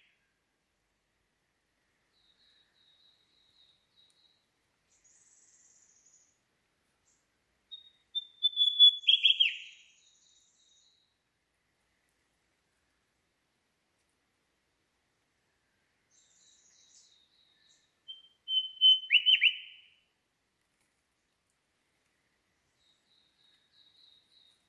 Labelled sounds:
Grey-bellied Tesia (Tesia cyaniventer)
- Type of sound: call